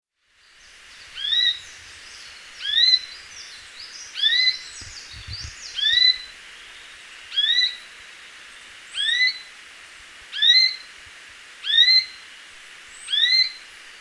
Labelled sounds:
Rufous Spinetail (Synallaxis unirufa)
- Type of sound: call
- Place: Jardin, Antioquia, Colombia
- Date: 2011-02-06 07:30